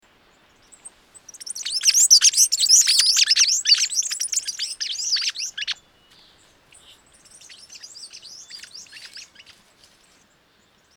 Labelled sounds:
Yellow-green Brushfinch (Atlapetes luteoviridis)
- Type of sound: song
- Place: Cerro Colorado, Comarca Ngobe-Bugle (formerly Chiriqui province), Panama
- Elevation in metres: 1600
- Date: 2013-03-13 10:20
- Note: Song from a pair of birds in response to playback. While singing the birds were perched near the top of tall trees in otherwise fairly stunted forest near a ridge top